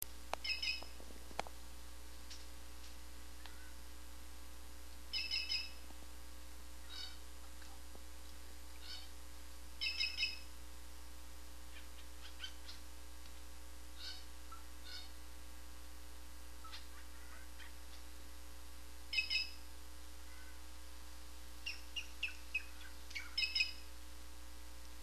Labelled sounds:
White-naped Jay (Cyanocorax cyanopogon)
- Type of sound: call, song
- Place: Fazenda Siri, Floresta, Pernambuco, Brazil
- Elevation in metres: 400
- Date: 2010-05-02 14:35
- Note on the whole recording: A flock at canopy of arboreal caatinga of Riacho do Navio edge